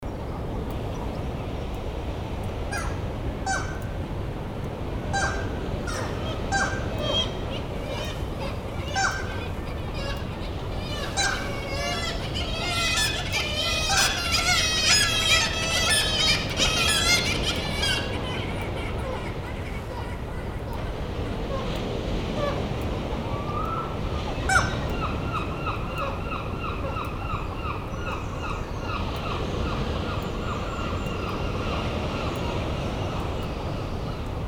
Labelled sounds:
Black-legged Kittiwake (Rissa tridactyla)
- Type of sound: begging call, call, flight call
- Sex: female, male
- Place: Scarborough District (near Scarborough), North Yorkshire, England, United Kingdom
- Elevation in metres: 30
- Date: 2012-07-05 06:26
- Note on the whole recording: Kittiwake soundscape ... open mics ... birds nesting on hotel window ledges